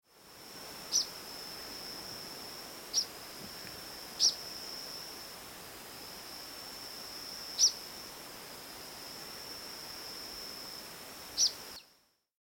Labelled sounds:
White-thighed Swallow (Atticora tibialis)
- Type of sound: call
- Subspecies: griseiventris
- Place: Reserve Naturelle des Nouragues, inselberg, French Guiana
- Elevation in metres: 420
- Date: 2009-11-05